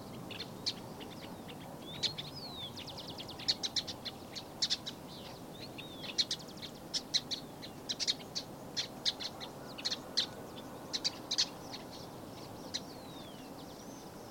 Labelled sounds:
Yellow-hooded Blackbird (Chrysomus icterocephalus)